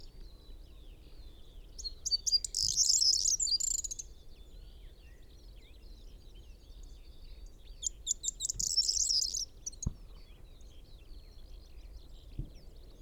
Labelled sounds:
Corn Bunting (Emberiza calandra)
- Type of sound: song
- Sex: male
- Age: adult
- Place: Ryedale District (nearHelperthorpe), North Yorkshire, England, United Kingdom
- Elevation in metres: 90
- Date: 2021-04-17 07:34